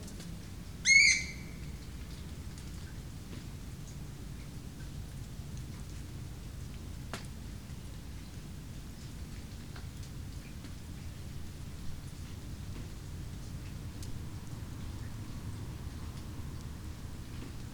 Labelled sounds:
Australasian Swamphen (Porphyrio melanotus)
- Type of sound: nocturnal flight call